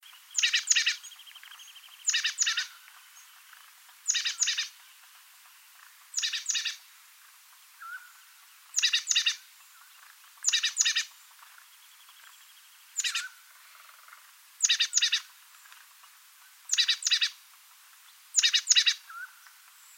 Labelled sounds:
Oak Titmouse (Baeolophus inornatus)
- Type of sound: call
- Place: Sequoia National Forest, Tulare County, California, United States
- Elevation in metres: 2800
- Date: 2015-03-17 08:00